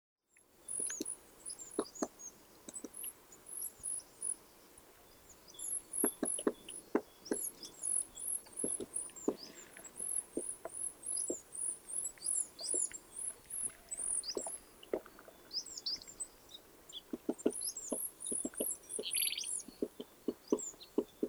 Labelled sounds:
Willow Tit (Poecile montanus)
- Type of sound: call, song
- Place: Ringsaker, Hedmark, Norway
- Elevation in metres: 350
- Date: 2018-03-29 15:10